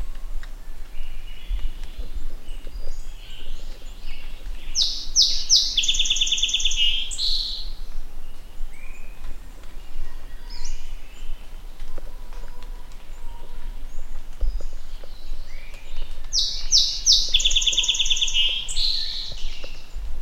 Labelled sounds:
Song Sparrow (Melospiza melodia)
- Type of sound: song